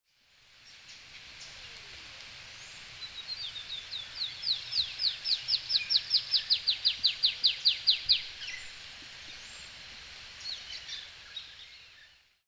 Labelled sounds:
Buff-rumped Warbler (Myiothlypis fulvicauda)
- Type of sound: song
- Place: La Fortuna, San Carlos, Provincia de Alajuela, Costa Rica
- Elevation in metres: 220
- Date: 2016-10-13 06:30
- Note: In Eco Arenal Hotel. Amplified recording